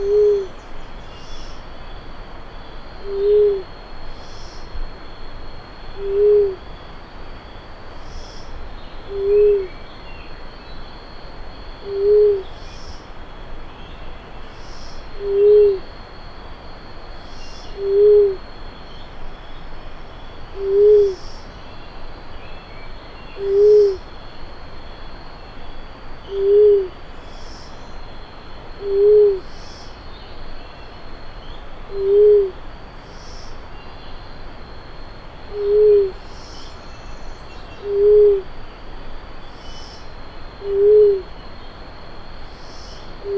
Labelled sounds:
White-throated Quail-Dove (Zentrygon frenata)
- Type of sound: song